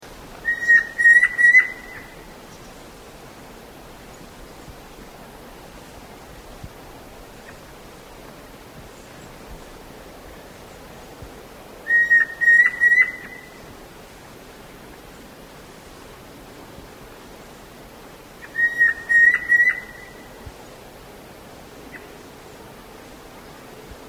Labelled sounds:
Rufous-faced Antpitta (Grallaria erythrotis)
- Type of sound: song
- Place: Corani low, Cochabamba, Bolivia
- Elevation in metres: 2500
- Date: 1992-08-28